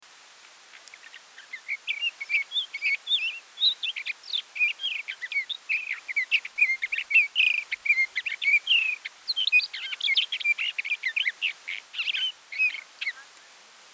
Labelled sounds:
Sage Thrasher (Oreoscoptes montanus)
- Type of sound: song
- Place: Zapata Ranch, Alamosa County, Colorado, United States
- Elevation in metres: 2470
- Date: 2014-03-25 10:46
- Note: Singing near the old Medano Ranch